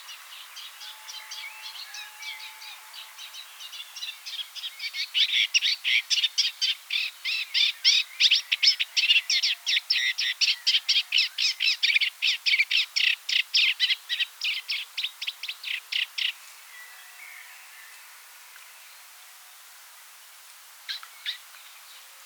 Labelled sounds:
Eurasian Reed Warbler (Acrocephalus scirpaceus)
- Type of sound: song, subsong
- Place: Oberhavel (near Stechlin), Brandenburg, Germany
- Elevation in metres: 70
- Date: 2021-05-24 21:10